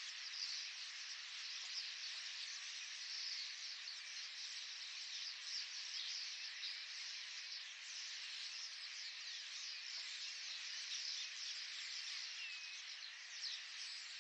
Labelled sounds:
Common Starling (Sturnus vulgaris)